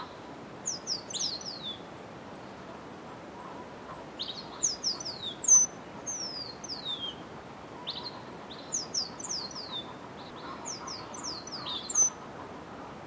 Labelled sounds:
Forest Canary (Crithagra scotops)
- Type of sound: song
- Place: Port Alfred, Western District, Eastern Cape, South Africa
- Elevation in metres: 20
- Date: 2018-07-07 10:30
- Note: A few phrases from a Forest Canary in a forest beside a river in mid winter